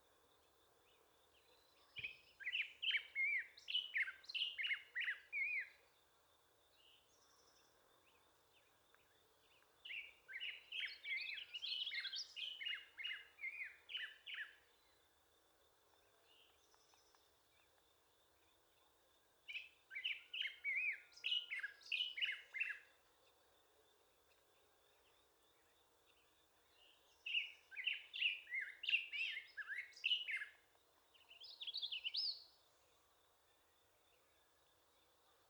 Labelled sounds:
Black-headed Grosbeak (Pheucticus melanocephalus)
- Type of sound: song